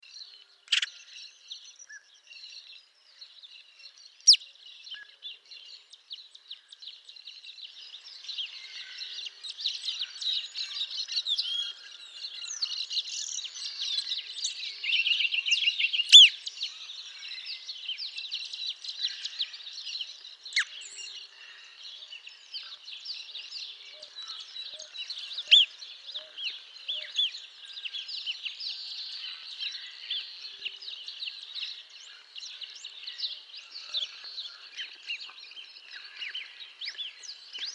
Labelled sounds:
Bolivian Blackbird (Oreopsar bolivianus)
- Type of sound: call
- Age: adult
- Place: Reserva Paraba Frente Roja (Armonia), Departamento de Cochabamba, Bolivia
- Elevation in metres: 1500
- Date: 2021-11-20 05:43
- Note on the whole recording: a rattle at the start then other vocalizations; others in the background; some good, loud vocalizations, but also some interference from other birds; interval shortened at 0:34, calls from flock of six taking off; interval shortened at 0:45 for three birds in chasing flight, rattles and churrs